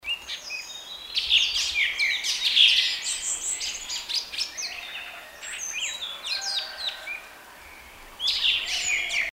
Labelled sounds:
Ashy Drongo (Dicrurus leucophaeus)
- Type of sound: call, song
- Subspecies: bondi
- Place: Hellfire Pass, Kanchanaburi, Thailand
- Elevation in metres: 245
- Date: 2012-01-27
- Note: Couple of birds singing in dry, deciduous forest